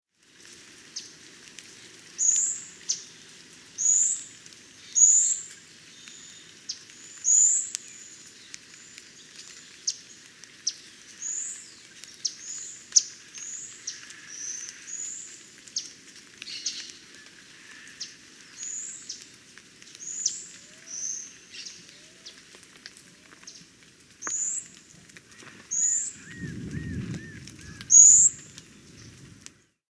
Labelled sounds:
Yellow-olive Flatbill (Tolmomyias sulphurescens)
- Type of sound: song
- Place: Carara NP area, Puntarenas, Costa Rica
- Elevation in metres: 10
- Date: 2010-03-22 15:40
- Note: (Background: Yellow Warbler call?)